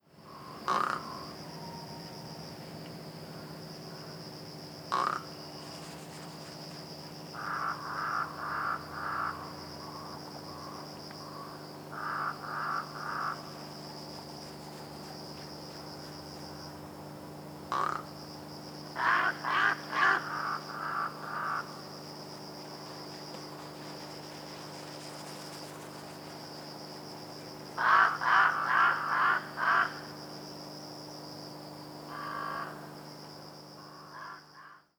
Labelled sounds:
Brown-necked Raven (Corvus ruficollis)
- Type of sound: call
- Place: Ksar Ghilane Oasis, Douz, Kébili, Tunisia
- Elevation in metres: 220
- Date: 2016-02-15 18:30
- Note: A group roosting in palm trees for the night. High-pass filtered (250Hz, 6dB)